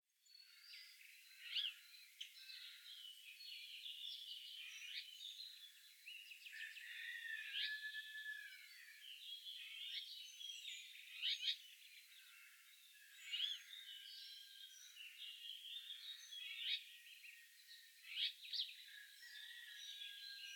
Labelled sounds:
Common Whitethroat (Curruca communis)
- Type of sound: imitation
- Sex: female
- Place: Larroque-sur-l'Osse, Gers, Occitanie, France
- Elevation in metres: 140
- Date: 2021-05-01 07:00
- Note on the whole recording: Recorded just with the dictaphone